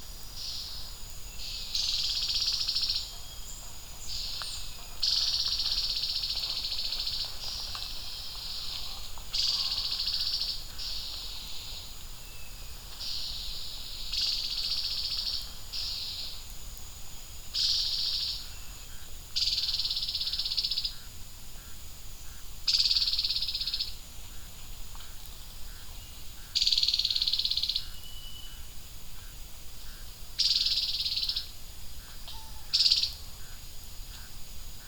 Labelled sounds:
Grey-bellied Antbird (Ammonastes pelzelni)
- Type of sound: call
- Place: Moises trail, Sao Gabriel da Cachoeira, Amazonas, Brazil
- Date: 2006-07-23 08:30
- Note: ID certainty 100%. (Archiv. tape 393 side B track 24 seq. A)